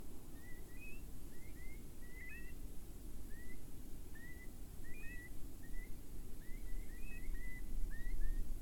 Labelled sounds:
Eurasian Curlew (Numenius arquata)
- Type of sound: call, flight call, nocturnal flight call
- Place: Flamborough, East Riding of Yorkshire, England, United Kingdom
- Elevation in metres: 50
- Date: 2021-03-17 22:45